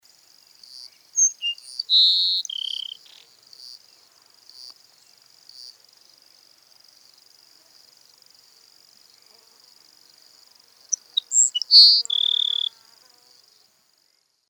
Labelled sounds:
Grassland Sparrow (Ammodramus humeralis)
- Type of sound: song
- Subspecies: humeralis
- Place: Itirapina, SP, Brazil
- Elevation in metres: 750
- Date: 2002-12-20 07:19
- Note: Grassland with scattered bushes